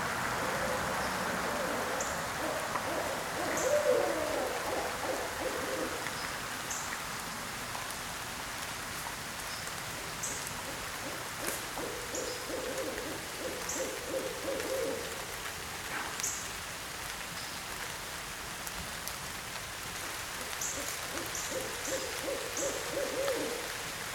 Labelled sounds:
Barred Owl (Strix varia)